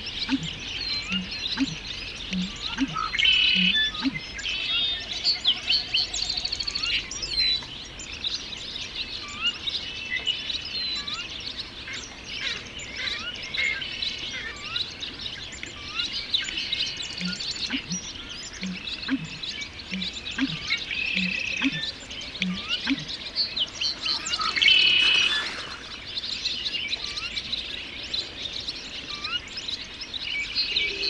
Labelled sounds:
Sora (Porzana carolina)
- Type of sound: call